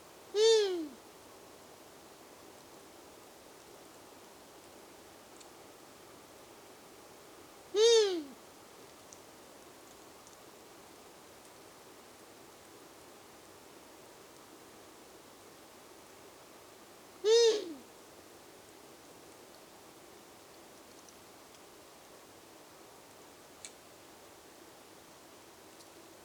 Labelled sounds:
Long-eared Owl (Asio otus)
- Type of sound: call